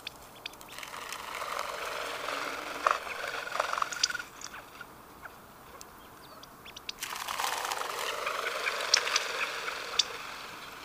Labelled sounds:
California Quail (Callipepla californica)